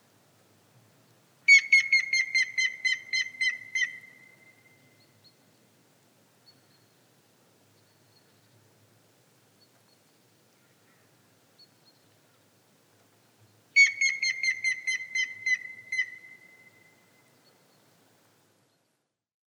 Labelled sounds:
Grey-headed Woodpecker (Picus canus)
- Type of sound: song